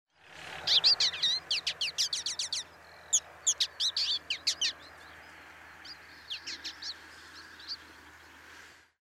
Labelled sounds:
Twite (Linaria flavirostris)
- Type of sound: song
- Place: Mountains SW of Koko Nor, Qinghai, China
- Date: 2019-07-10 06:30